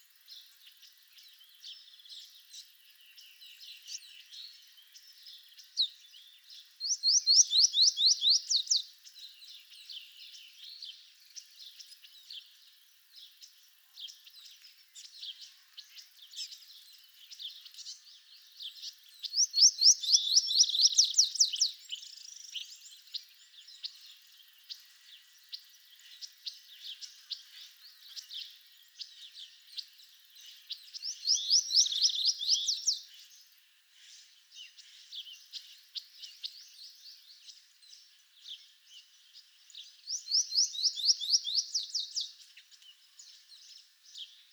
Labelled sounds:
Cinnamon-rumped Seedeater (Sporophila torqueola)